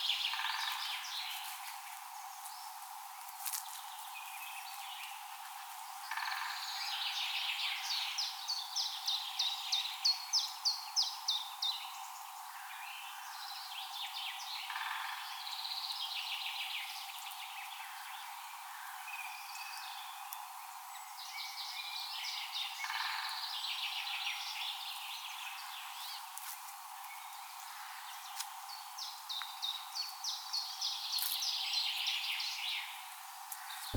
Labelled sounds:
Common Chiffchaff (Phylloscopus collybita)
- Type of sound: song